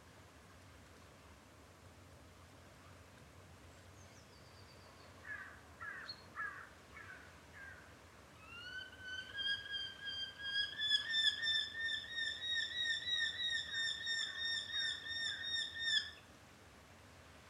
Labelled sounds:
Eurasian Hobby (Falco subbuteo)